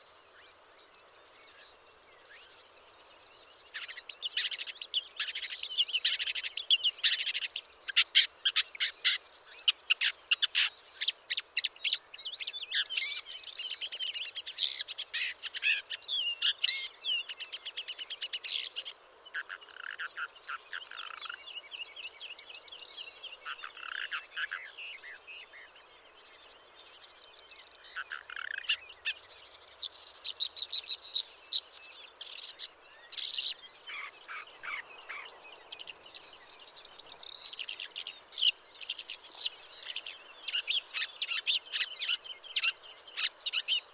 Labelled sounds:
Woodchat Shrike (Lanius senator)
- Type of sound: song